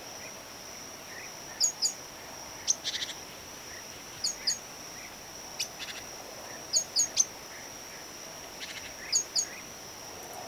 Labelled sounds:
Great Tit (Parus major)
- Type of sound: song